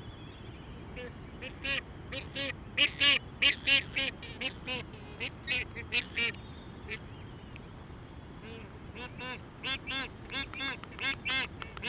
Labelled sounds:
Black-footed Albatross (Phoebastria nigripes)
- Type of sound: call